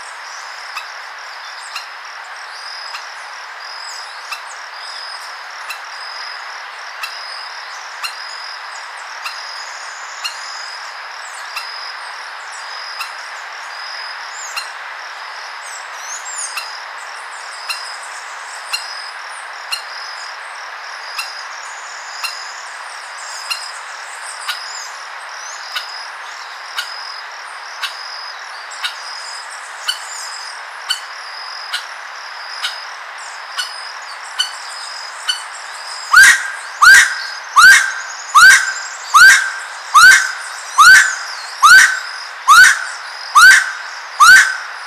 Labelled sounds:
Slaty-breasted Wood Rail (Aramides saracura)